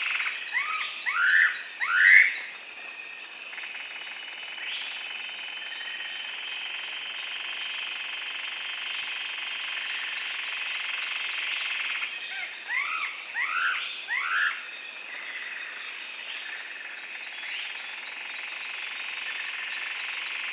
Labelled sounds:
Cryptic Treehunter (Cichlocolaptes mazarbarnetti)
- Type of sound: dawn song